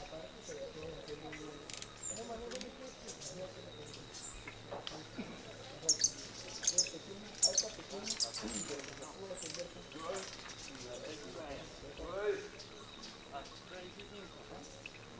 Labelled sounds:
Sierra Nevada Brushfinch (Arremon basilicus)
- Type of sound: song